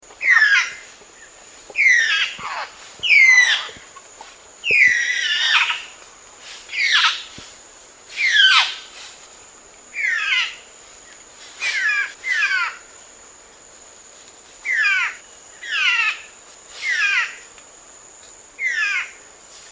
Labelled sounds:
Azure-naped Jay (Cyanocorax heilprini)
- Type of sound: call
- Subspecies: heilprini
- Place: Junglaven Lodge, Amazonas, Venezuela
- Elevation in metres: 120
- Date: 2009-03-08